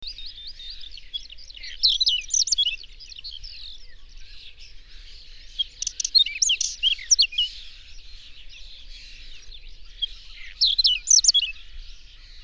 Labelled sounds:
Whinchat (Saxicola rubetra)
- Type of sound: song
- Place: Gmina Białowieża (near Budy), Hajnówka County, Podlaskie Voivodeship, Poland
- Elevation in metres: 150
- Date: 2007-06-01 10:30